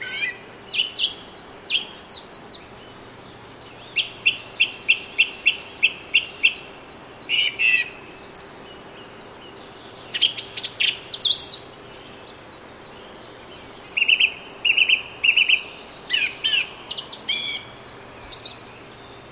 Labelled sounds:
Song Thrush (Turdus philomelos)
- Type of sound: song